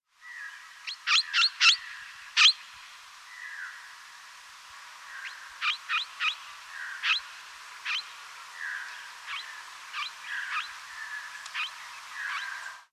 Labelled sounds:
Blue-headed Parrot (Pionus menstruus)
- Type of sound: flight call
- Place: Morro de Calzada, San Martín, Peru
- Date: 2008-01-03 17:30
- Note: ID certainty 100%. (Archiv. tape 525 side A track 148 seq. A)